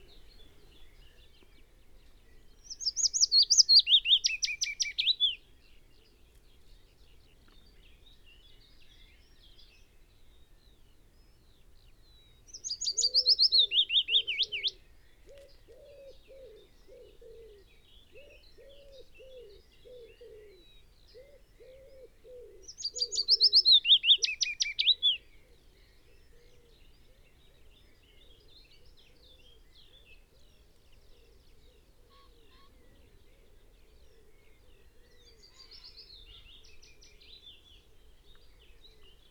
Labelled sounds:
Willow Warbler (Phylloscopus trochilus)
- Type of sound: song
- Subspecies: trochilus
- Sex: male
- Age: adult
- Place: Ryedale District, (near West Lutton), North Yorkshire, England, United Kingdom
- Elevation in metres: 100
- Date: 2021-05-11 05:52